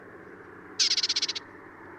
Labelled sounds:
Lesser Whitethroat (Curruca curruca)
- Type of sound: call
- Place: Yanqul, Oman
- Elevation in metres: 650
- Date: 2010-01-04 08:00
- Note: Call of a wintering individual of some of the Central Asian subspecies. Perhaps ssp minula or halimodendri